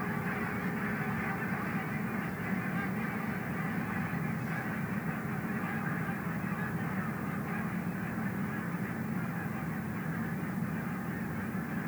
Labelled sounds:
Barnacle Goose (Branta leucopsis)
- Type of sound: flight call